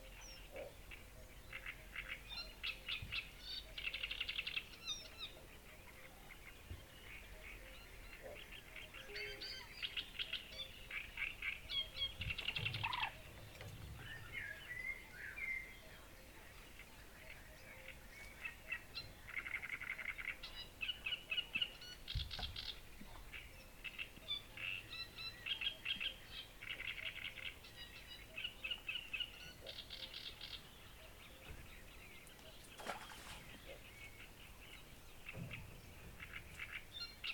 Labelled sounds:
Great Reed Warbler (Acrocephalus arundinaceus)
- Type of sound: song